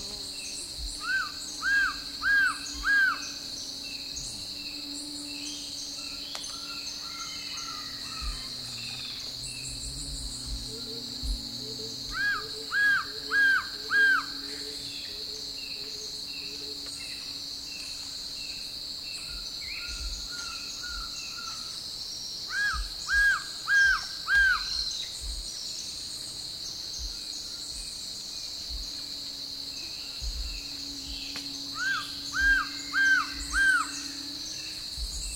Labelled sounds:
Guianan Trogon (Trogon violaceus)